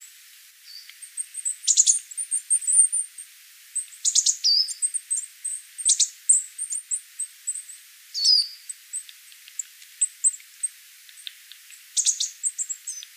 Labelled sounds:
Coal Tit (Periparus ater)
- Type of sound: call
- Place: Augsburg, Siebentischwald, east Siebenbrunner Quellflur, Germany
- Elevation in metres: 500
- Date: 2014-11-01 08:30
- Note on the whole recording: -migrating flock while feeding- --in mixed forest